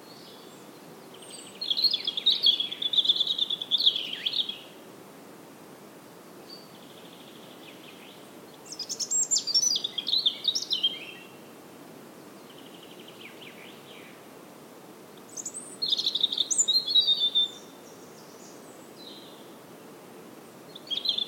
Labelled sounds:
European Robin (Erithacus rubecula)
- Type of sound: song